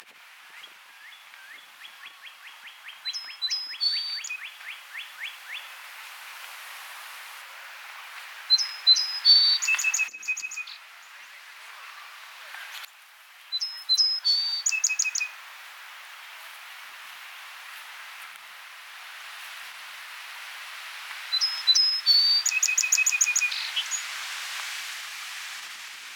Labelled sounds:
Song Sparrow (Melospiza melodia)
- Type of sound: song
- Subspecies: melodia
- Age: adult
- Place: Cape Cod (near Barnstable), Barnstable County, Massachusetts, United States
- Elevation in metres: 0
- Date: 2023-05-27 14:00